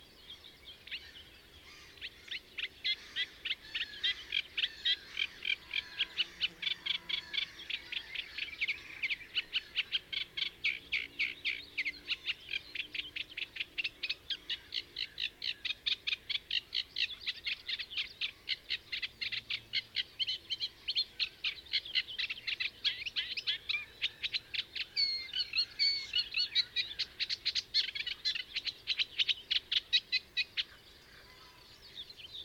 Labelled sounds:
Eurasian Reed Warbler (Acrocephalus scirpaceus)
- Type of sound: song
- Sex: male
- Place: Hensies, Hainaut, Wallonie, Belgium
- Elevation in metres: 20
- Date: 2020-05-02 09:30
- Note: HP Filter 1000Hz, -6dB. Telinga Pro 5 + Mixpre 3